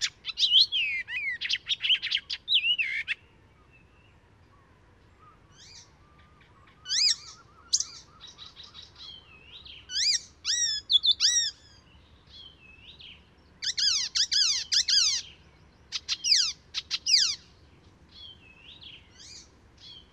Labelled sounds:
Icterine Warbler (Hippolais icterina)
- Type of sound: song